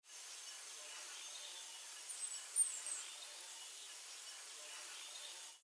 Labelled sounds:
Grauer's Broadbill (Pseudocalyptomena graueri)
- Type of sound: call
- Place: Mubwindi trail, Ruhija, Bwindi Impenetrable Forest, Uganda
- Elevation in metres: 2200
- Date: 2015-02-27 10:33
- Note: One individual calling from a high perch. Habitat: primary montane forest